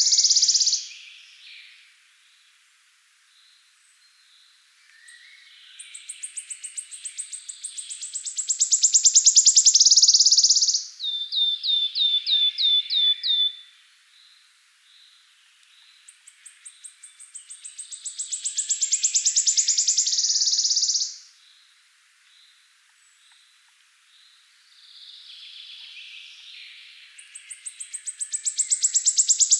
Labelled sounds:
Wood Warbler (Phylloscopus sibilatrix)
- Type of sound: song